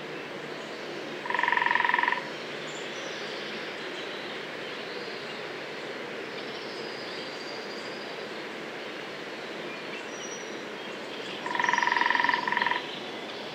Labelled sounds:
Nuttall's Woodpecker (Dryobates nuttallii)
- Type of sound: drumming